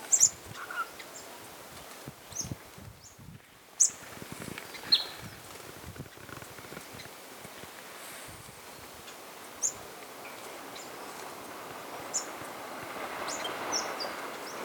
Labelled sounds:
Noisy Scrubbird (Atrichornis clamosus)